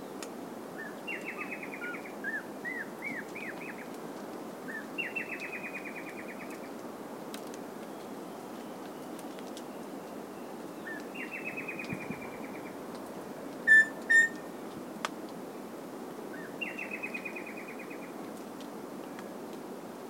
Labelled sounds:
Rufous-breasted Antthrush (Formicarius rufipectus)
- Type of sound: song